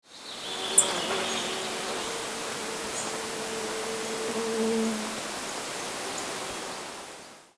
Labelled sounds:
Rustic Bunting (Emberiza rustica)
- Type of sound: aberrant, call
- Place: Neittävä, Vaala, Kainuu, Finland
- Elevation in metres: 130
- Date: 2022-07-05 06:05